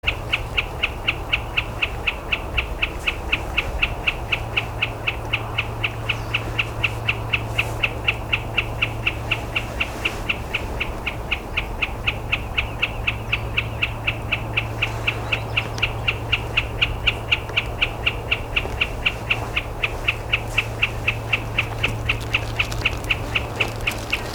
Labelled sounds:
Common Snipe (Gallinago gallinago)
- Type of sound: call
- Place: Noyabrsk, Gorod Noyabr'sk, Yamalo-Nenets Autonomous Okrug, Russian Federation
- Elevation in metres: 100
- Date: 2018-06-04 06:30